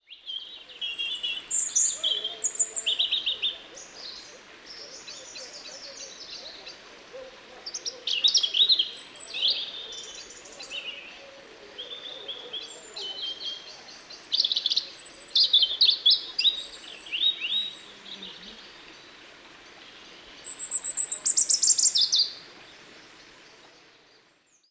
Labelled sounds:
European Robin (Erithacus rubecula)
- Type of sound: song
- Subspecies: witherbyi
- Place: Feija National Park, Ain Draham, Jendouba, Tunisia
- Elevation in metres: 750
- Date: 2015-05-12 19:30